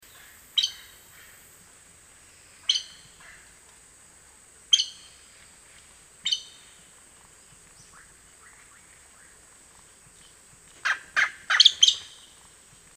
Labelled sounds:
Many-banded Aracari (Pteroglossus pluricinctus)
- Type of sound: call
- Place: Yasuní Research Station, Parque Nacional Yasuní, Orellana, Ecuador
- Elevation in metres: 250
- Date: 2010-08-17 16:10